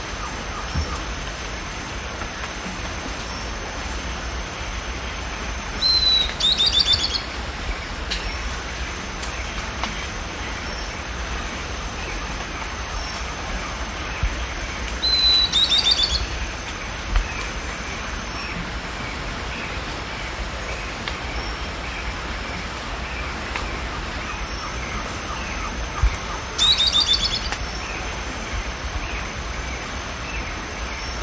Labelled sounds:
Southern Beardless Tyrannulet (Camptostoma obsoletum)
- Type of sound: song